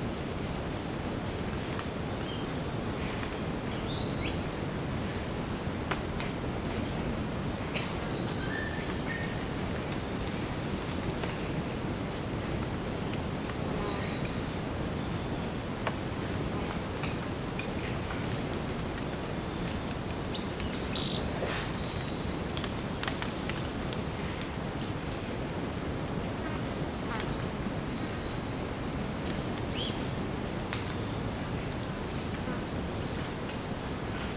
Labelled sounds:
Orange-eyed Flatbill (Tolmomyias traylori)
- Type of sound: song